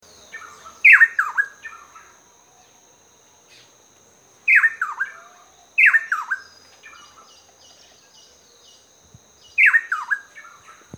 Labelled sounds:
Rosy Thrush-tanager (Rhodinocichla rosea)
- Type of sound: song
- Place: Laguna Tabacal, Colombia
- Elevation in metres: 1600
- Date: 2014-04-06 11:00